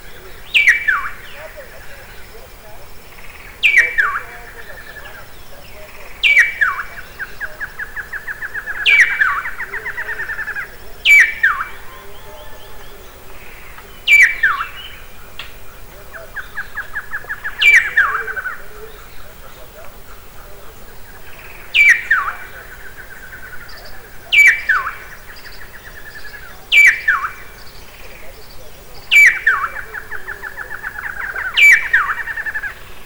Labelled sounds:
Rosy Thrush-tanager (Rhodinocichla rosea)
- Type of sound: song